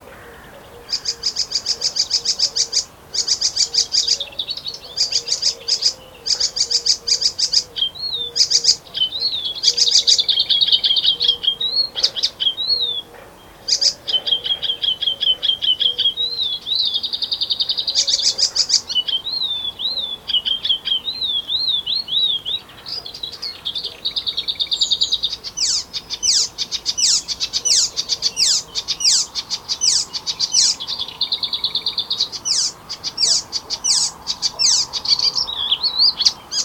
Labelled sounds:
Icterine Warbler (Hippolais icterina)
- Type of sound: song
- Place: Crupet, Belgium
- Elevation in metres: 215
- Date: 2012-05-28 10:00